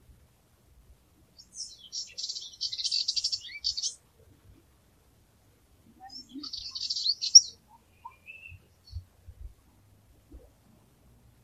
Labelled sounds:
Sardinian Warbler (Curruca melanocephala)
- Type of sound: song
- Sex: male
- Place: Camporosso, Provincia di Imperia, Liguria, Italy
- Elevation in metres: 340
- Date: 2020-05-31 13:10